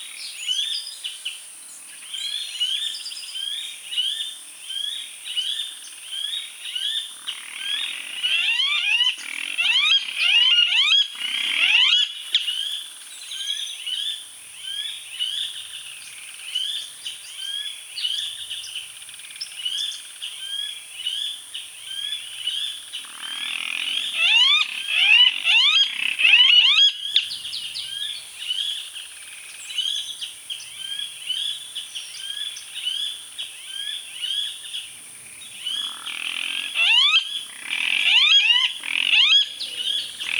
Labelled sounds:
Blackish Rail (Pardirallus nigricans)
- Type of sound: call